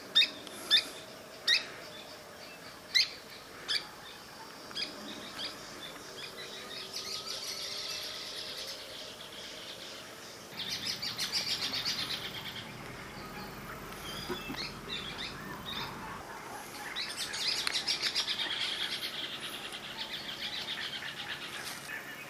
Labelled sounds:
Rusty-backed Spinetail (Cranioleuca vulpina)
- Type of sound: duet, song
- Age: adult
- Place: Condomínio Mansões do Araguaia - Nova Crixás, Goiás, Brazil
- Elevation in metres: 240
- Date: 2023-10-12 18:21
- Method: in the hand